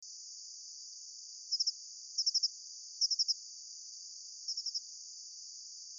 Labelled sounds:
Dunnock (Prunella modularis)
- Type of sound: flight call
- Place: Lommel, Limburg, Vlaams Gewest, Belgium
- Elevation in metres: 40
- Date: 2015-10-09 07:30